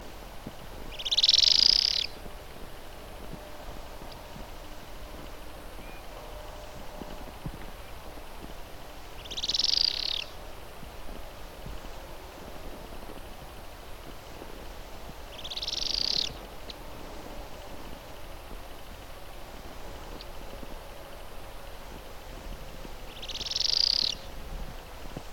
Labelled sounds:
Streak-backed Canastero (Asthenes wyatti)
- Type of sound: song
- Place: Pico El Aguila area, Merida, Venezuela
- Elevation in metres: 4000
- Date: 1997-04-20 09:00
- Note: ID certainty 100%. (Archiv. tape 59 side B track 16 seq. B)